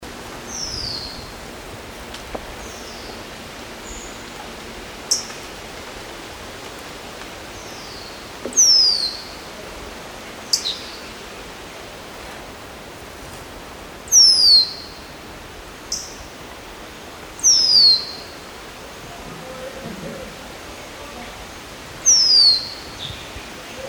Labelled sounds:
Scrub Blackbird (Dives warczewiczi)
- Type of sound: call
- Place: Esmeraldas: Cerro Mutile, San Mateo 24 m, Ecuador
- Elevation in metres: 24
- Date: 2019-04-15 14:10